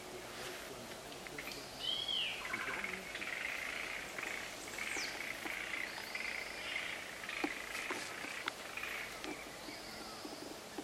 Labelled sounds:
Black-girdled Barbet (Capito dayi)
- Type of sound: song
- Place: Feliz Natal, Mato Grosso, Brazil
- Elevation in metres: 340
- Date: 2023-02-22 9:52